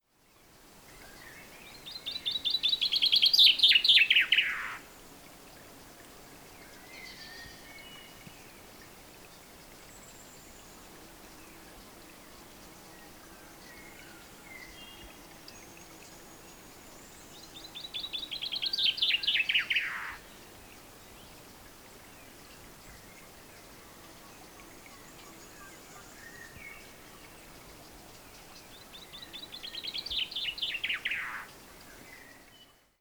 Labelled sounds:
Common Chaffinch (Fringilla coelebs)
- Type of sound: song
- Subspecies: moreletti
- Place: Azores, Portugal
- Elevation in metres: 650
- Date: 2015-07-04 20:30